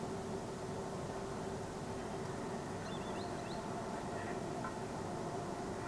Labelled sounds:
Green Sandpiper (Tringa ochropus)
- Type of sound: nocturnal flight call
- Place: Moeskroen, Henegouwen, Waals Gewest, Belgium
- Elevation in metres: 30
- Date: 2020-06-16 01:44